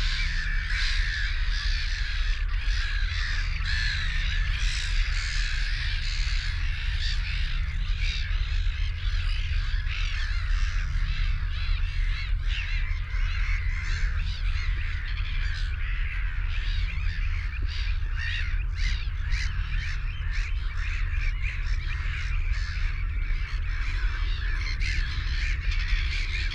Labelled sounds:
Black-headed Gull (Chroicocephalus ridibundus)